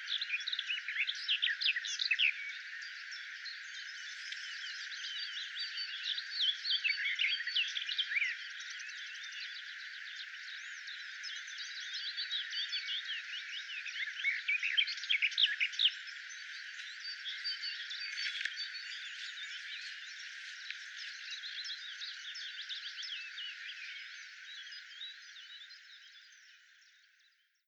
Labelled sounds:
Garden Warbler (Sylvia borin)
- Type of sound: song